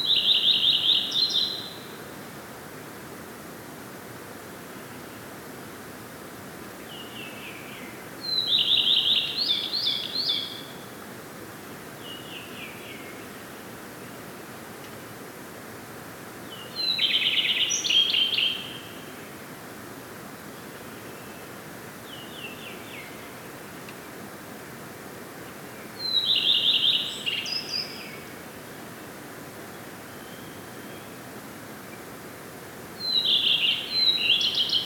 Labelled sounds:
Common Redstart (Phoenicurus phoenicurus)
- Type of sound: song